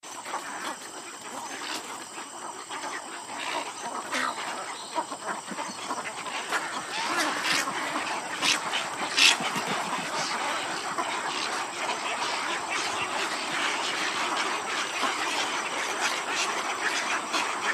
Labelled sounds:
Western Cattle Egret (Bubulcus ibis)
- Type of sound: call
- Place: Reserva Ecológica de Guapi Açu (REGUA), RJ, Brazil
- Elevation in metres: 30
- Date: 2015-08-26 18:00
- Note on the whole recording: at a large roost